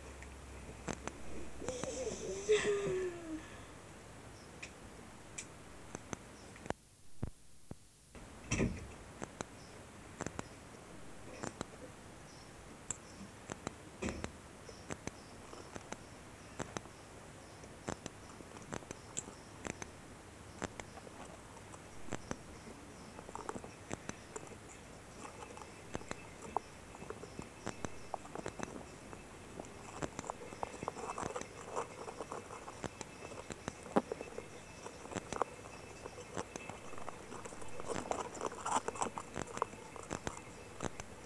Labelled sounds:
Poecilimon bilgeri
- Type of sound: calling song